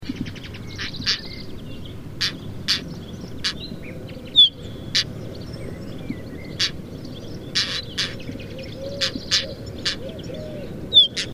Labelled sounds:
Western Black-eared Wheatear (Oenanthe hispanica)
- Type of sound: alarm call
- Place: Bellaguarda, Les Garrigues, Catalunya, Spain
- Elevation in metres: 630
- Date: 2011-06-12 08:49